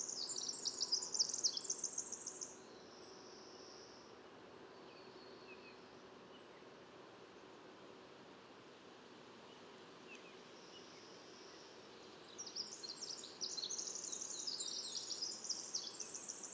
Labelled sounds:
Pacific Wren (Troglodytes pacificus)
- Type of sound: song